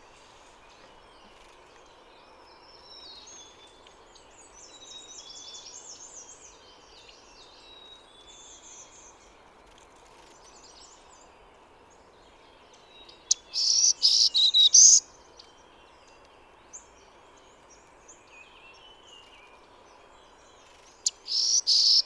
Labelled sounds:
Black-throated Green Warbler (Setophaga virens)